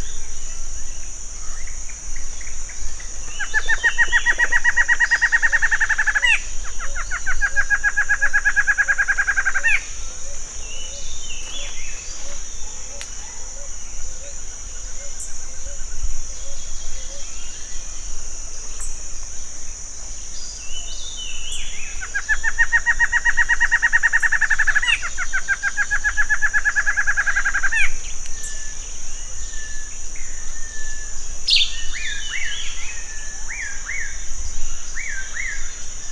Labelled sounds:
Barred Antshrike (Thamnophilus doliatus)
- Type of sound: song